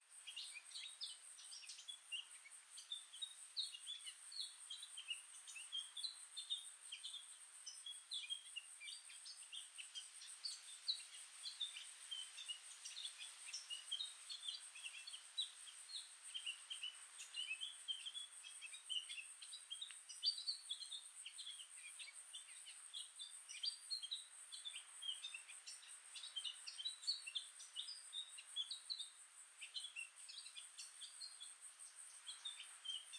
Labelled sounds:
Carmelite Sunbird (Chalcomitra fuliginosa)
- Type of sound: song
- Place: Libassa Ecolodge, Margibi, Liberia
- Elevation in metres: 10
- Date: 2015-06-13 18:00
- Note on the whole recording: Same bird as XC253654